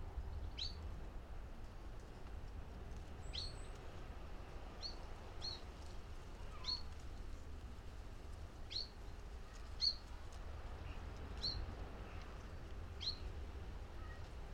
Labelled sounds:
Common Chiffchaff (Phylloscopus collybita)
- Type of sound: call